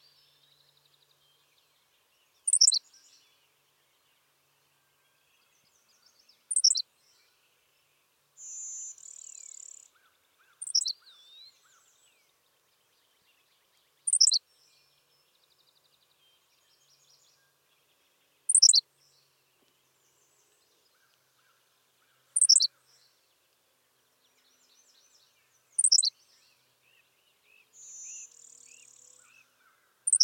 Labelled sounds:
Henslow's Sparrow (Centronyx henslowii)
- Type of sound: song